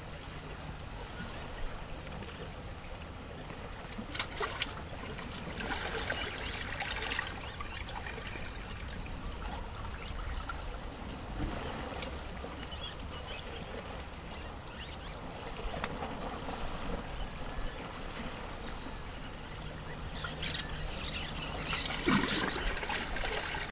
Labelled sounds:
Surfbird (Calidris virgata)
- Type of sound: call